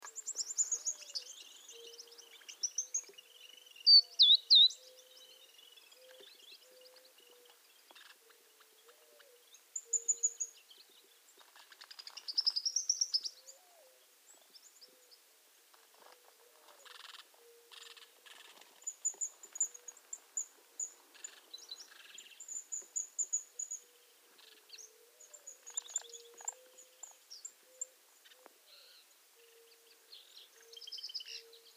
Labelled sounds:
Black-throated Sparrow (Amphispiza bilineata)
- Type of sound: call, song
- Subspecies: deserticola
- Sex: male
- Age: adult
- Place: Round Valley, Chiricahua Mountains, Cochise Co., Arizona, United States
- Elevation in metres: 1300
- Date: 2020-03-29 07:33
- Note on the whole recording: high twitters, then, interval shortened at 0:28, burry song phrases